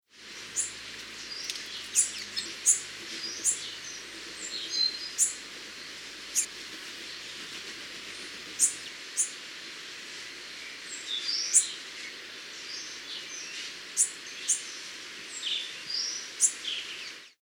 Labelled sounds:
Crimson-collared Tanager (Ramphocelus sanguinolentus)
- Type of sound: call
- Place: entrance road to Tapantí NP, Cartago, Costa Rica
- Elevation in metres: 1250
- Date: 2010-03-16 15:30
- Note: Possibly only the rising calls in the background